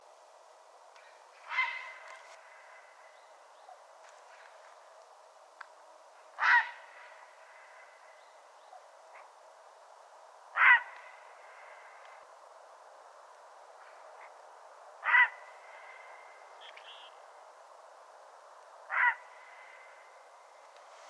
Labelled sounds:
Grey Heron (Ardea cinerea)
- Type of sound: flight call
- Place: Elverumskrysset, Bardu, Troms, Norway
- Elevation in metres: 80
- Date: 2017-04-29 06:00
- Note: Telinga H5